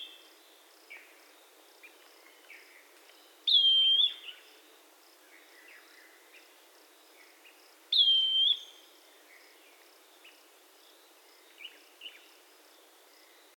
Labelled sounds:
Greenish Schiffornis (Schiffornis virescens)
- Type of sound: song